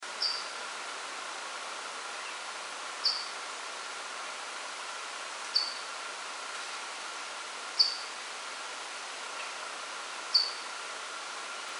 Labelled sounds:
Blue Bunting (Cyanocompsa parellina)
- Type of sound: call
- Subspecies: parellina
- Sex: male
- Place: Santuario Bosque de Niebla, Mexico
- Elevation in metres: 1400
- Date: 2017-04-28 11:51
- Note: El ave se encontraba forrajeando en el suelo